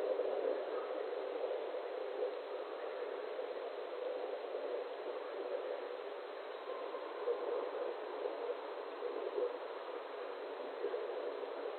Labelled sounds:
Tawny Owl (Strix aluco)